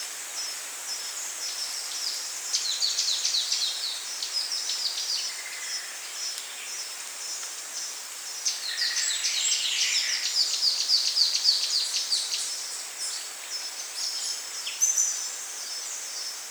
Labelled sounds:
Orange-bellied Antwren (Terenura sicki)
- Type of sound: call